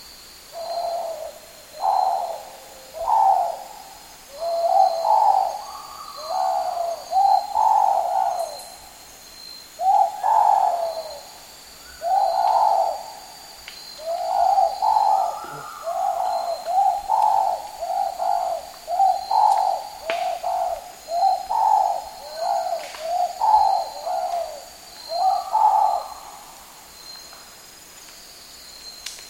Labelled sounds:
Ochre-bellied Boobook (Ninox ochracea)
- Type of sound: song